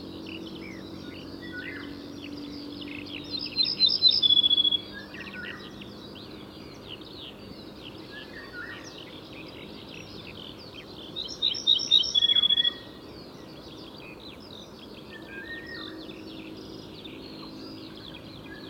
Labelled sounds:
Ortolan Bunting (Emberiza hortulana)
- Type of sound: song